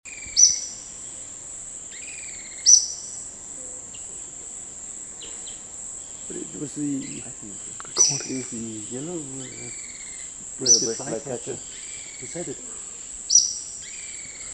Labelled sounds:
Olive-faced Flatbill (Tolmomyias viridiceps)
- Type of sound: song
- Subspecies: viridiceps
- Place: Explorama Lodge, Loreto, Peru
- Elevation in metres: 100
- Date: 2008-11-24 08:00